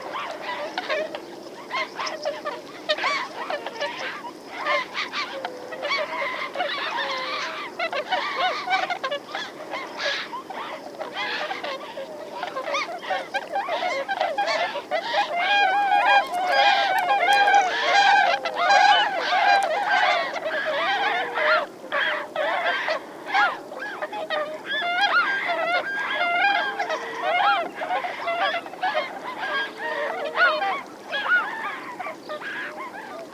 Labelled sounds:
Tundra Swan (Cygnus columbianus)
- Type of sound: call